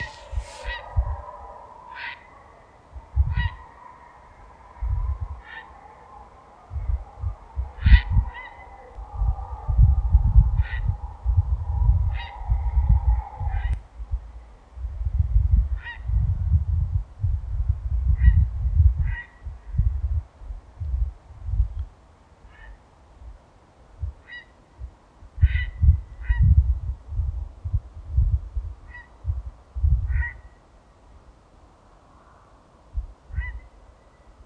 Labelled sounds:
Grey Heron (Ardea cinerea)
- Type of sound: flight call
- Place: Rasbo Kyrka väg 288, Uppsala, Uppsala län, Sweden
- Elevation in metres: 30
- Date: 2021-11-20 18:00